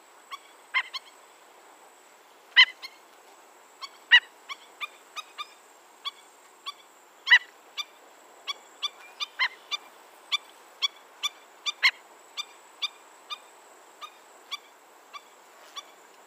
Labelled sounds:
Black-necked Stilt (Himantopus mexicanus)
- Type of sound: alarm call